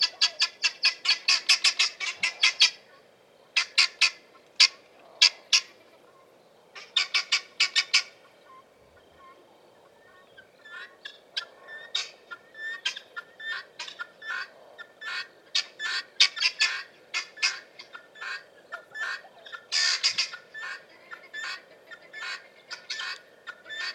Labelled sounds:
Helmeted Guineafowl (Numida meleagris)
- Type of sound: call
- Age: adult
- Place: Aberdeen Plain (near Noagashoogte), Western District, Eastern Cape, South Africa
- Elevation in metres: 460
- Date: 2022-08-09 20:30
- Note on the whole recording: A flock of Helmeted Guineafowl calling from their roosting spot high up in some Eucalyptus trees late in the evening, well after sunset, for hours like this. It was a moonlit night in late winter